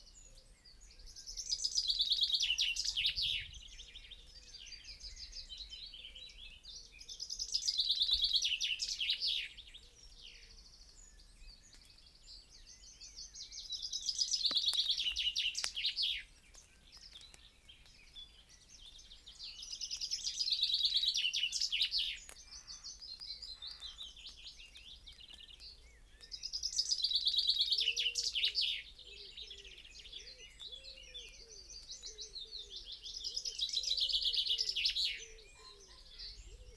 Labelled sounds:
Common Chaffinch (Fringilla coelebs)
- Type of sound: song